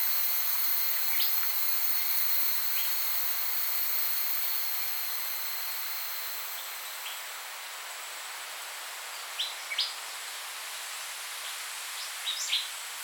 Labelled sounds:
Melanesian Whistler (Pachycephala chlorura)
- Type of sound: song